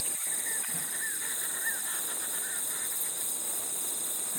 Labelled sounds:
Tropical Shearwater (Puffinus bailloni)
- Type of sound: flight call
- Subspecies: gunax
- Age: adult
- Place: Nusemetu conservation area, Vanuatu
- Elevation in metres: 240
- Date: 2020-11-07 19:30
- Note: Birds calling in flight at night returning to nesting site. One seen briefly in torchlight